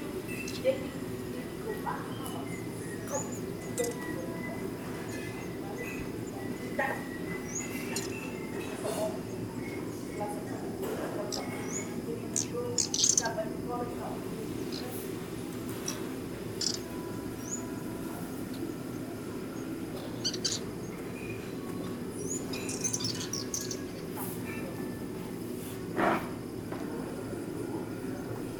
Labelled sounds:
Bornean Swiftlet (Collocalia dodgei)
- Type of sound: call